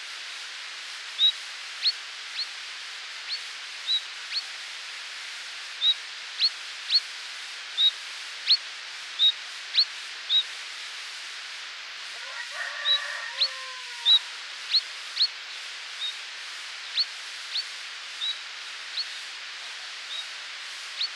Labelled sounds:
Crimson-fronted Cardinal (Paroaria baeri)
- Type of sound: dawn song